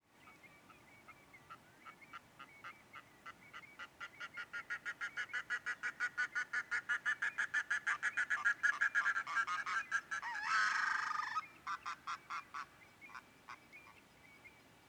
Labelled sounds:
Red-throated Loon (Gavia stellata)
- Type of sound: flight call
- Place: Kvaløyvågen, Tromsø, Troms og Finnmark, Norway
- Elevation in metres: 10
- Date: 2023-05-13 04:00